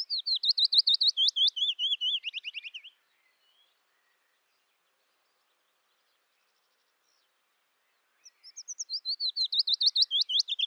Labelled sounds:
Willow Warbler (Phylloscopus trochilus)
- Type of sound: song